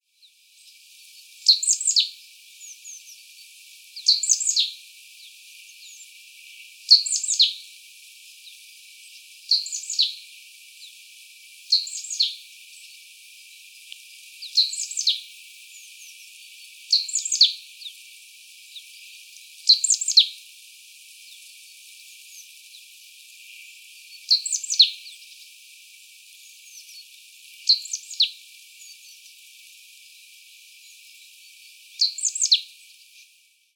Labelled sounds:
Great Tit (Parus major)
- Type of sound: call
- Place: Germany Riesewohld-Süd, Tensbüttel, Schleswig-Holstein, Germany
- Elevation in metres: 30
- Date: 2013-02-14 10:41